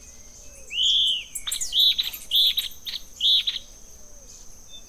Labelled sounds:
Yellow-bellied Elaenia (Elaenia flavogaster)
- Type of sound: call, song
- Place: Botucatu, São Paulo, Brazil
- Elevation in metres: 850
- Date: 2018-12-26 11:00